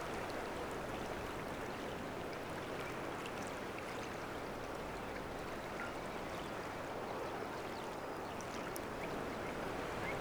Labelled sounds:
Pied Avocet (Recurvirostra avosetta)
- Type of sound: call